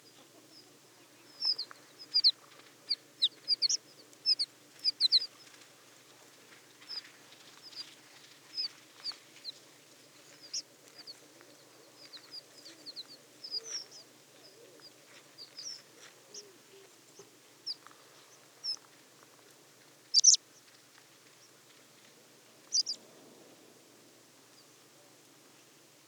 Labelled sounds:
Horned Lark (Eremophila alpestris)
- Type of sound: flight call
- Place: Chandmani, Khovd, Mongolia
- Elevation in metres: 3400
- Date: 2022-10-02 07:30